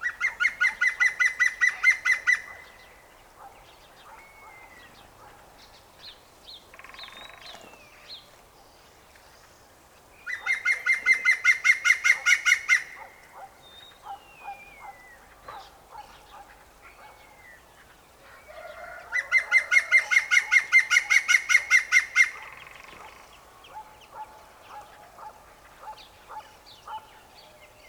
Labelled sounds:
European Green Woodpecker (Picus viridis)
- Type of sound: song